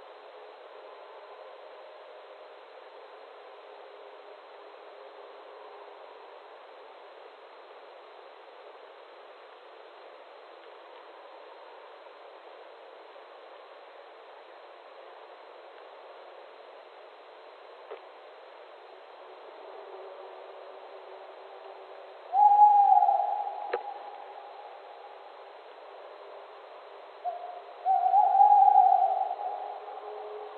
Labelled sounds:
Tawny Owl (Strix aluco)
- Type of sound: song